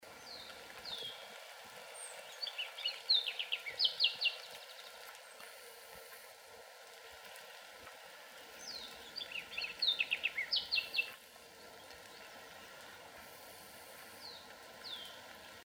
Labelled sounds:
House Wren (Troglodytes aedon)
- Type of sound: song
- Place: Bogotá, Cerros orientales, Pico Águila, Senderos NE a SE de Monserrate, Colombia
- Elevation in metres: 2750
- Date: 2020-06-21 06:45